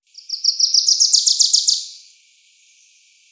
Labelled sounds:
Wilson's Warbler (Cardellina pusilla)
- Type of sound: song
- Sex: male
- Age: adult
- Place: Myrtle Point, Coos County, Oregon, United States
- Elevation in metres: 30
- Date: 2021-04-21 10:44